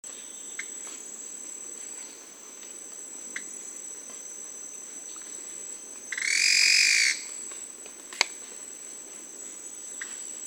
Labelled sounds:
Helmeted Pygmy Tyrant (Lophotriccus galeatus)
- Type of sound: call, song
- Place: Cristalino Jungle Lodge, MT, Brazil
- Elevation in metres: 260
- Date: 2003-04-05 11:22
- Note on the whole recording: terra firme forest - same individual as recorded in XC97585